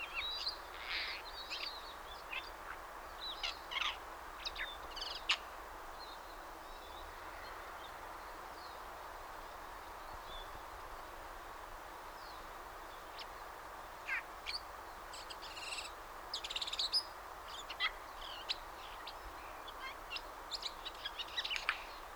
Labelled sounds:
Eurasian Jay (Garrulus glandarius)